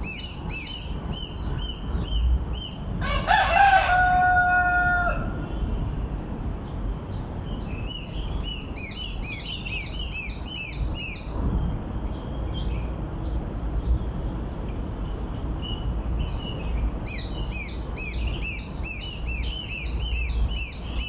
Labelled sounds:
Shikra (Accipiter badius)